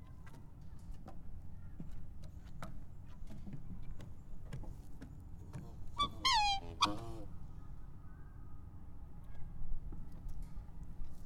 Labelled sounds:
Black Swan (Cygnus atratus)
- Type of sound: call